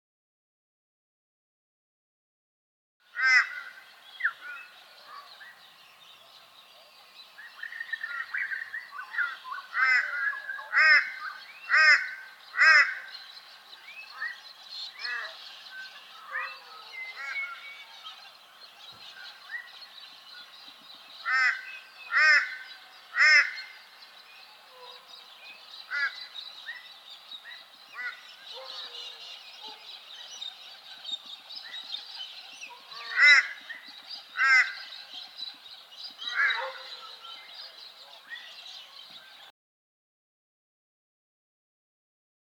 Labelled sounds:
Torresian Crow (Corvus orru)
- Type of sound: flight call
- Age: adult
- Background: Galah (Eolophus roseicapilla)
- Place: Musgrave Telegraph Station (near Yarraden), Cook Shire, Queensland, Australia
- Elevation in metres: 80
- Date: 2022-08-04 09:30
- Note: Five birds circling in a loose flock just above the canopy. Recording filtered at 250Hz High Pass Normalize -3db